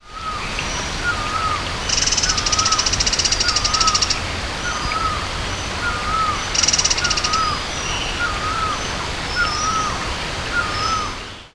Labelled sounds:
Slaty-bellied Tesia (Tesia olivea)
- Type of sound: call
- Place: KM 34.5 Trail, Doi Inthanon National Park, Thailand
- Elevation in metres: 1600
- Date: 1991-03-23